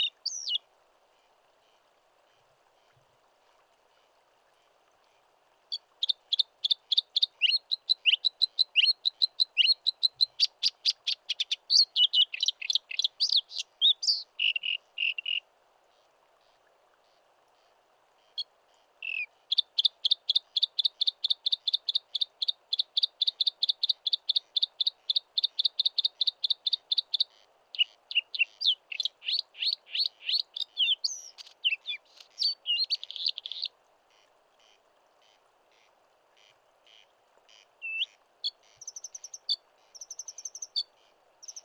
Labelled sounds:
Bluethroat (Luscinia svecica)
- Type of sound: song